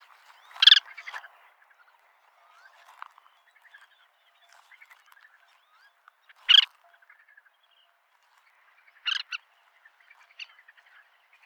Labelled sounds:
Collared Pratincole (Glareola pratincola)
- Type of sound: call, flight call
- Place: Letea, Comuna C. A. Rosetti, Județul Tulcea, Romania
- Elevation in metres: 0
- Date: 2014-05-08 15:00